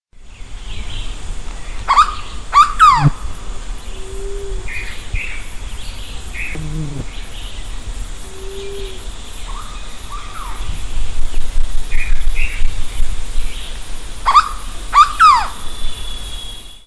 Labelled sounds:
Hooded Berryeater (Carpornis cucullata)
- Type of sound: song
- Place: Intervales State Park, Guapiara, São Paulo State, Brazil
- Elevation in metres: 800